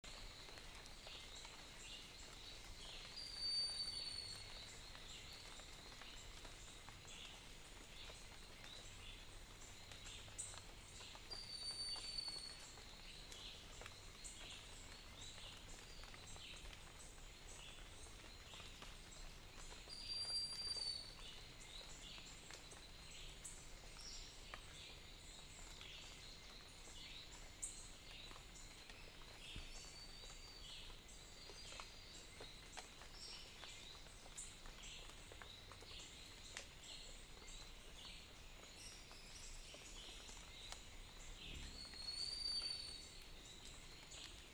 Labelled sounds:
Broad-winged Hawk (Buteo platypterus)
- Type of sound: call
- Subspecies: rivierei
- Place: Saint Mark Parish, Dominica
- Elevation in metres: 460
- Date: 2016-06-27 09:55
- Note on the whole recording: Calling repeatedly from unseen location